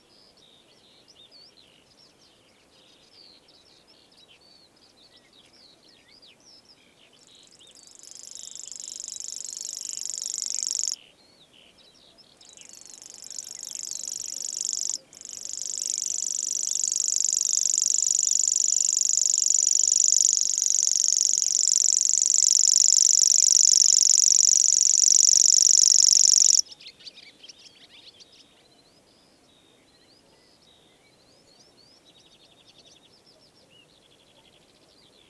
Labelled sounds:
Common Grasshopper Warbler (Locustella naevia)
- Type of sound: song
- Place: Gmina Góra (near Radosław), Góra County, Lower Silesian Voivodeship, Poland
- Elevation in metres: 80
- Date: 2023-01-05 08:35
- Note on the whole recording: Meadows complex in a small river valley. Bird singing from a dry grass. No edit